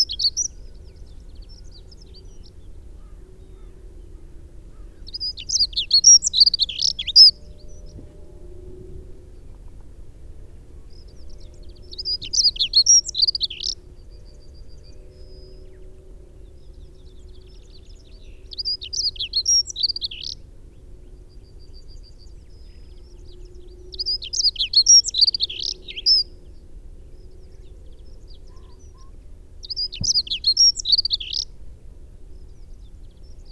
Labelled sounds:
Dunnock (Prunella modularis)
- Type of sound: call